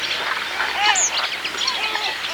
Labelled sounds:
Tree Pipit (Anthus trivialis)
- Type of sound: call, flight call
- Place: Rogliano, Haute-Corse, Corse, France
- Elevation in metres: 0
- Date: 2019-04-12 07:00